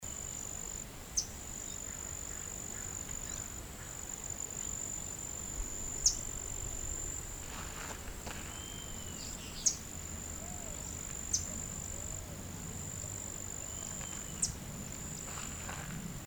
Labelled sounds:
Blackpoll Warbler (Setophaga striata)
- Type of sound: call
- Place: Finca Las Pampas, Municipio San Martin (meta), Colombia
- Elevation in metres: 500
- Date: 2011-12-16 08:00